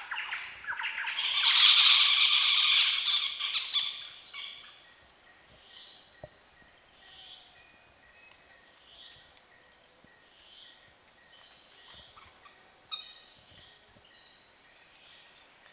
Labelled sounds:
Ochre-marked Parakeet (Pyrrhura cruentata)